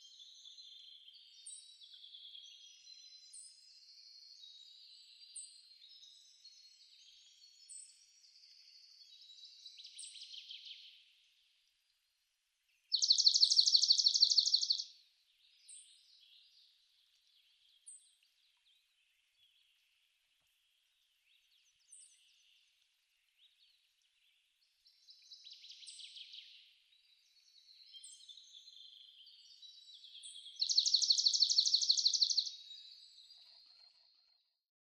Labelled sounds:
Swamp Sparrow (Melospiza georgiana)
- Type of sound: song